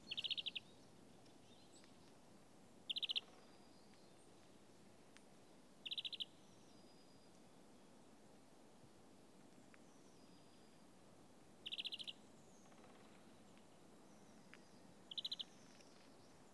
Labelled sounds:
European Greenfinch (Chloris chloris)
- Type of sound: call
- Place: Fullerö golfklubb, Västerås, Sweden
- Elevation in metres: 20
- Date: 2015-02-14 08:20
- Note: Calls from the top of a tree close to an open field